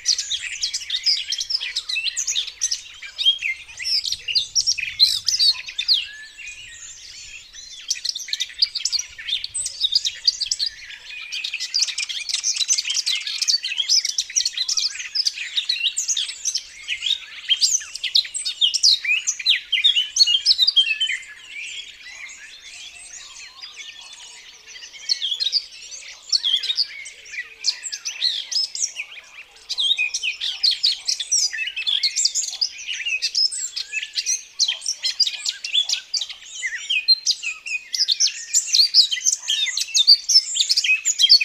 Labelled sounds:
Eurasian Blackcap (Sylvia atricapilla)
- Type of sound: song